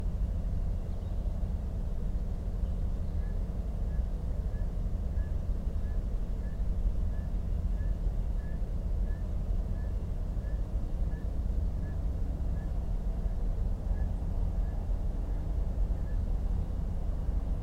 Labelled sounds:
Common Scoter (Melanitta nigra)
- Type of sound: nocturnal flight call
- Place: Jarrow, County Durham, Great Britain, United Kingdom
- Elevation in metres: 30
- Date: 2021-03-01 01:58